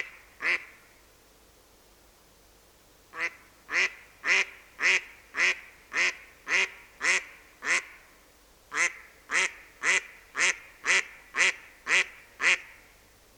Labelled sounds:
Mallard (Anas platyrhynchos)
- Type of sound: call